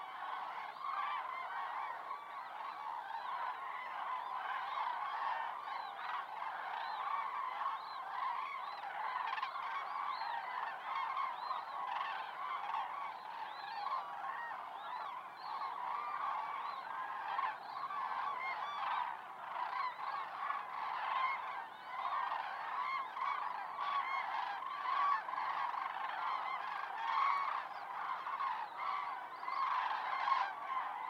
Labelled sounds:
Common Crane (Grus grus)